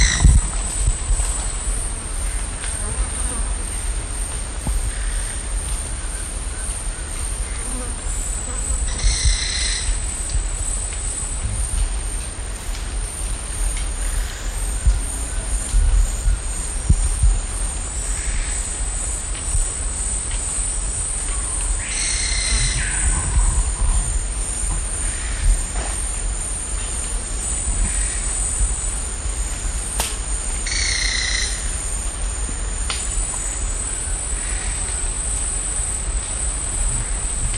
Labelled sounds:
Helmeted Pygmy Tyrant (Lophotriccus galeatus)
- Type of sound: song